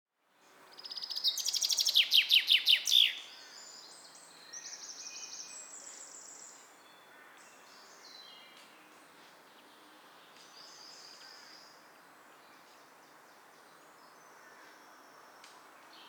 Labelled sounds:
Common Chaffinch (Fringilla coelebs)
- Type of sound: call, song
- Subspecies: transcaspia
- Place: Naharkhoran trail, Gorgan, Golestan Province, Iran
- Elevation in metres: 650
- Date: 2022-04-27 12:00